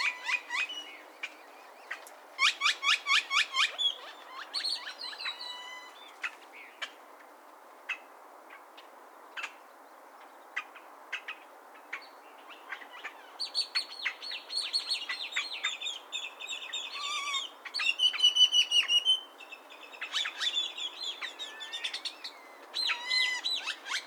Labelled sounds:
Great-tailed Grackle (Quiscalus mexicanus)